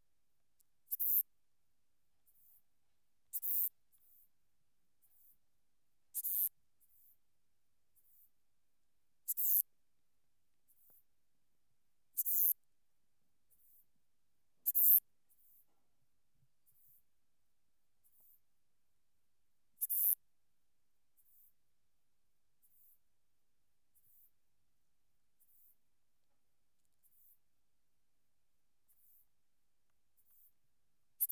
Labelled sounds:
Ephippiger diurnus
- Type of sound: calling song